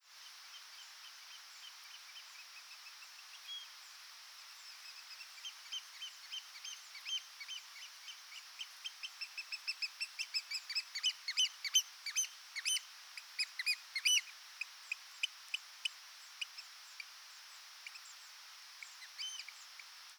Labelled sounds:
Eurasian Oystercatcher (Haematopus ostralegus)
- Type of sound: call
- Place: Arrondissement de Narbonne (near Narbonne), Aude, Occitanie, France
- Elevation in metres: 0
- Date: 2021-07-28 10:00